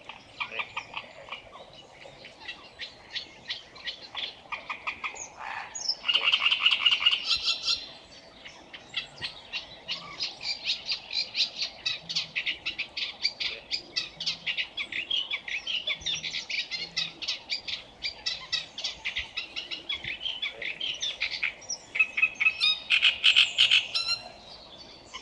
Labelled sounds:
Great Reed Warbler (Acrocephalus arundinaceus)
- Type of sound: song